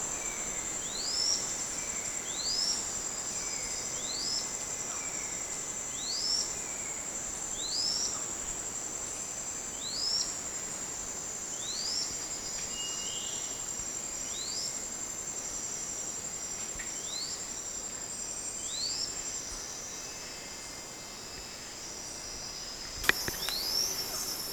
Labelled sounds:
Green Manakin (Cryptopipo holochlora)
- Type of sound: call, song
- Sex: male
- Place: Rio Bigal Biological Reserve, Orellana, Ecuador
- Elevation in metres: 950
- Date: 2021-09-18 13:30